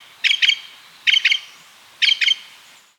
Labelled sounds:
Grey Currawong (Strepera versicolor)
- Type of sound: call
- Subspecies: melanoptera
- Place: Peter Murrell Conservation Area, Tas, Australia
- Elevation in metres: 60
- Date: 2017-08-18 11:30